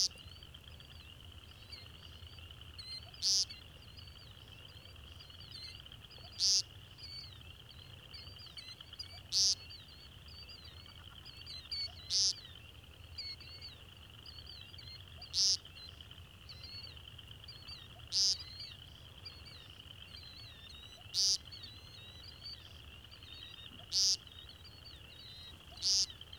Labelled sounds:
American Woodcock (Scolopax minor)
- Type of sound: call